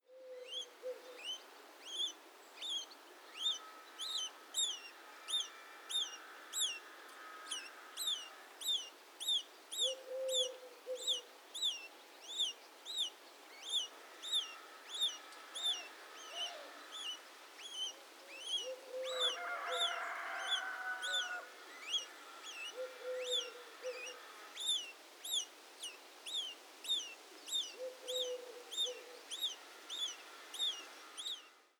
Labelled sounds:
House Sparrow (Passer domesticus)
- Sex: male
- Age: adult
- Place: Gmina Marcinowice (near Sady), Powiat świdnicki, Dolnośląskie, Poland
- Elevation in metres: 220
- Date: 2020-08-12 12:00